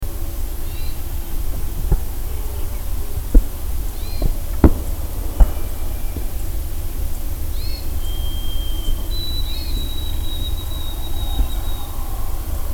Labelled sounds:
Hermit Thrush (Catharus guttatus)
- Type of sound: call
- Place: Wood Buffalo (near Fort McMurray), Division No. 16, Alberta, Canada
- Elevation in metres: 260
- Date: 2013-06-02 23:00